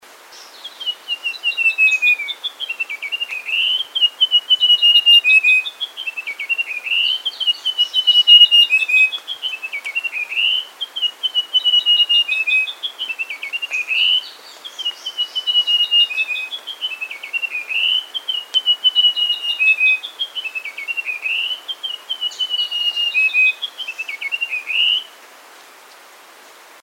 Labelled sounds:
Russet-crowned Warbler (Myiothlypis coronata)
- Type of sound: song
- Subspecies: elata
- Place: Tandayapa Bird Lodge, Tandayapa Valley, Pichincha, Ecuador
- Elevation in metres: 1750
- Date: 2001-02-23 10:15